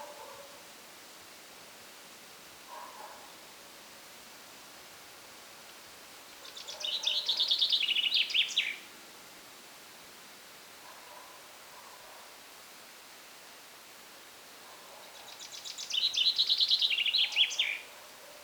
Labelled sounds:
Common Chaffinch (Fringilla coelebs)
- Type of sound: song